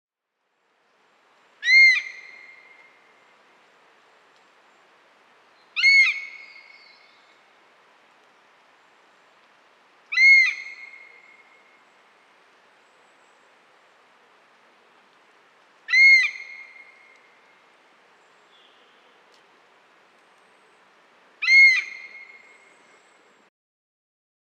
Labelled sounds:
European Honey Buzzard (Pernis apivorus)
- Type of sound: call
- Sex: female
- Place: withheld location, Highland, Scotland, United Kingdom
- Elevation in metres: 150
- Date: 2002-08-12 07:40
- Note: call from perched female near nest; cause unknown, possible alarm